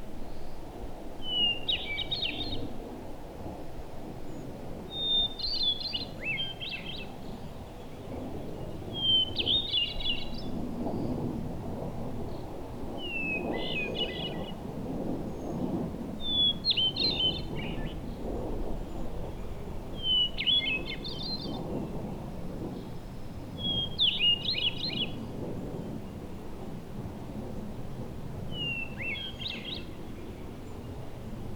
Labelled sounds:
Hermit Thrush (Catharus guttatus)
- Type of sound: song